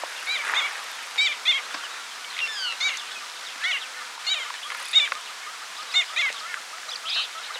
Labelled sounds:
Stresemann's Bushcrow (Zavattariornis stresemanni)
- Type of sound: call
- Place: Borena, Oromia, Ethiopia
- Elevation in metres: 1500
- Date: 2012-09-25 11:00